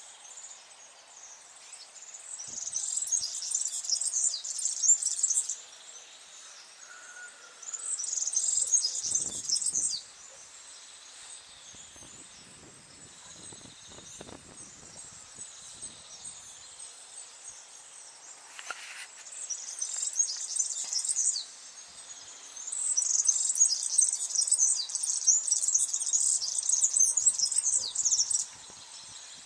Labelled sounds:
European Serin (Serinus serinus)
- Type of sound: song